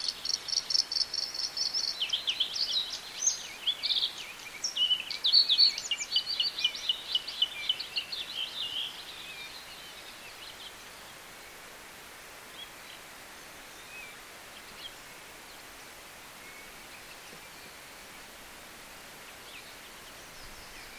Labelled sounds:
Bluethroat (Luscinia svecica)